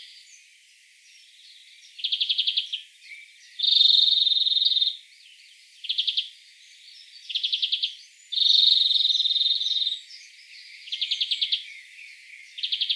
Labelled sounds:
European Greenfinch (Chloris chloris)
- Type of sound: song